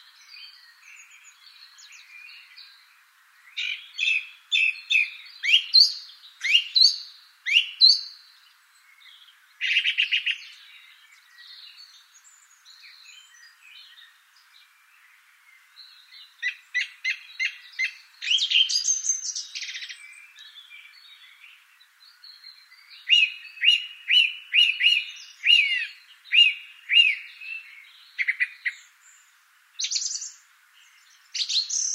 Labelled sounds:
Song Thrush (Turdus philomelos)
- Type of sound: song